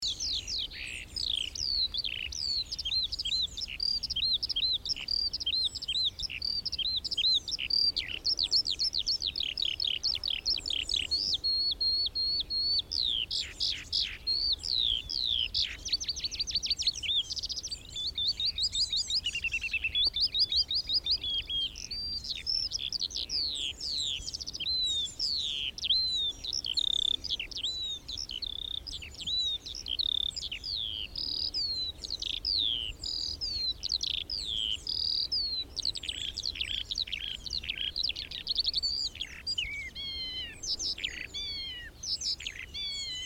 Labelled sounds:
Eurasian Skylark (Alauda arvensis)
- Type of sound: song
- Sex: male
- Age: adult
- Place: Lindby, Mörbylånga Municipality, Kalmar län, Sweden
- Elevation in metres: 30
- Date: 2020-06-22 09:30